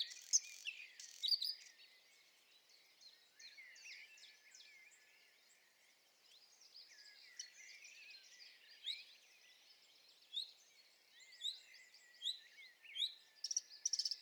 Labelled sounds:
Bluethroat (Luscinia svecica)
- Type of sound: song